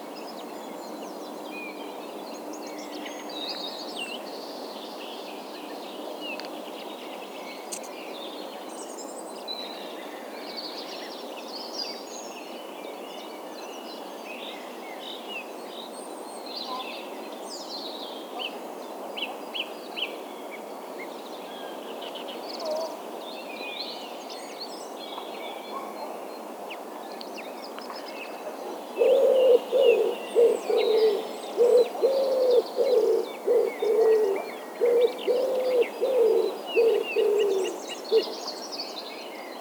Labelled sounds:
Common Wood Pigeon (Columba palumbus)
- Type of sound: song